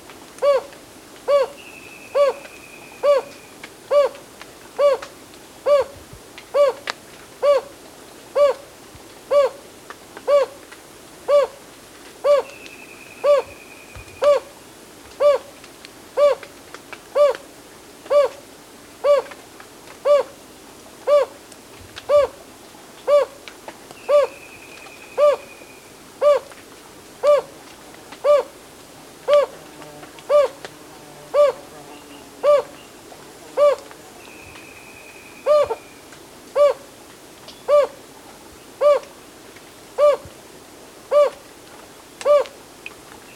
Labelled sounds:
Jocotoco Antpitta (Grallaria ridgelyi)